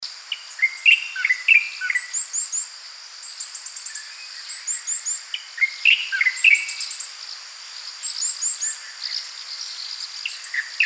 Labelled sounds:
Chestnut-bellied Tit (Sittiparus castaneoventris)
- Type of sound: call
- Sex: female, male
- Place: Heping District, Taichung City, Taiwan
- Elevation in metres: 800
- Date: 2014-05-08 12:34
- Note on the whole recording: Same birds as on XC187453, XC187454, XC187692, XC187693. Sometimes split as Taiwan Varied Tit